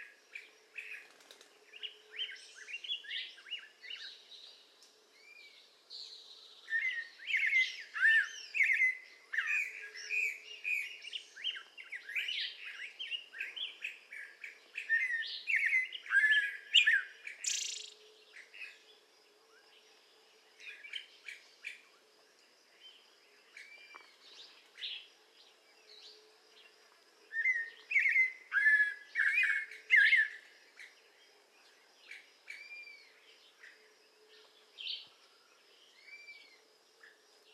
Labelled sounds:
Rufous-backed Thrush (Turdus rufopalliatus)
- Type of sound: song